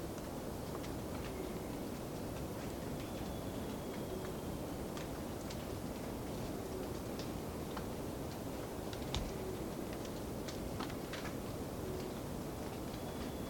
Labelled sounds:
Slaty-crowned Antpitta (Grallaricula nana)